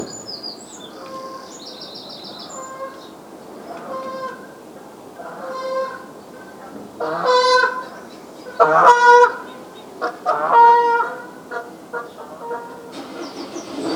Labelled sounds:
Canada Goose (Branta canadensis)
- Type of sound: call, flight call
- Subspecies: canadensis
- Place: Knott End-on-Sea, Fylde, Lancashire, England, United Kingdom
- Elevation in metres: 0
- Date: 2020-05-14 07:58